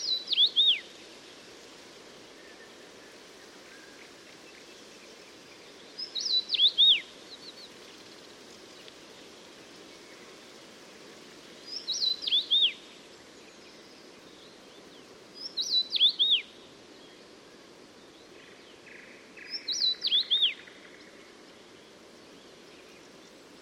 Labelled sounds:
Common Rosefinch (Carpodacus erythrinus)
- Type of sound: song